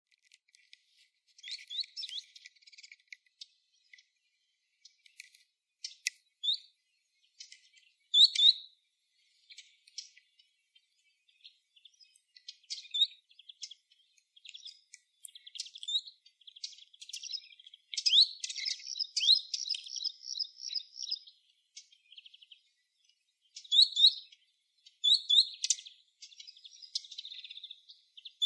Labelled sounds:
Palestine Sunbird (Cinnyris osea)
- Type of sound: call, song
- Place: Har Hanegev Hatzfoni (near Yeruham), Be'er Sheva, South District, Israel
- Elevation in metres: 500
- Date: 2016-04-07 08:30